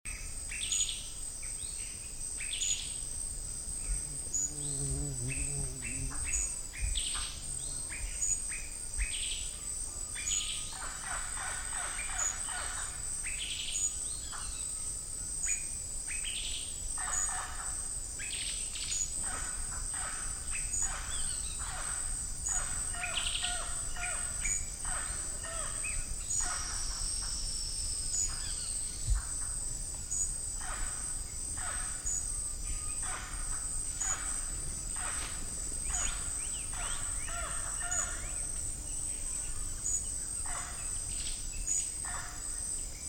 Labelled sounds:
Cinereous Antshrike (Thamnomanes caesius)
- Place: PNN Chiribiquete, mesay Alto, Colombia
- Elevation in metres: 350
- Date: 2000-01-01